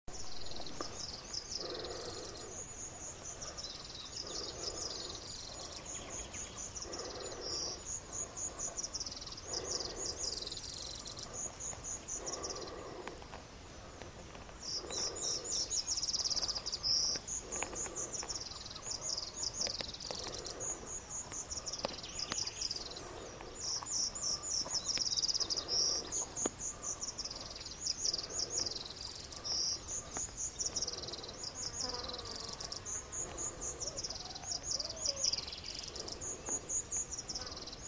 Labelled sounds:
Stripe-throated Jery (Neomixis striatigula)
- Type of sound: song
- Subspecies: pallidior
- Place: Parc Mosa, Mangily, Ifaty, Toliara II, Toliara, Madagascar
- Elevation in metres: 20
- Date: 2013-12-14 06:00
- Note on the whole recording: Singing atop a Didieria, another variation here but this song is still totally different to the birds at Ranomafana and Andisibe; If you split Subdesert Brush-warbler on the basis of song then Subdesert Jery might be in order!